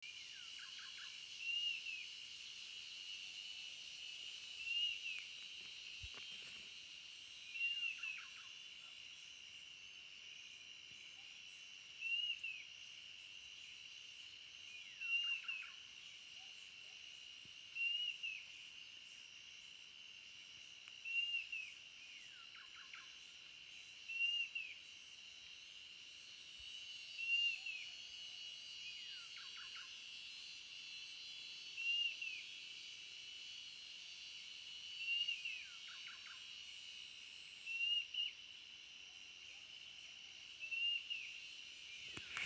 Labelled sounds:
Yellow-crowned Tyrannulet (Tyrannulus elatus)
- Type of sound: dawn song
- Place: Cruzeiro do Sul, Acre, Brazil
- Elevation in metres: 200
- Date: 2021-10-07 17:00